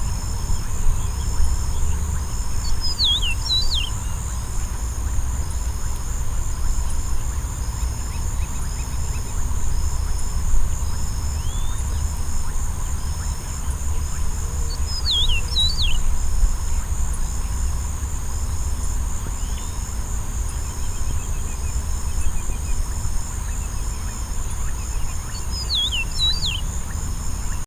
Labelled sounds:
Eastern Meadowlark (Sturnella magna)
- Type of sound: song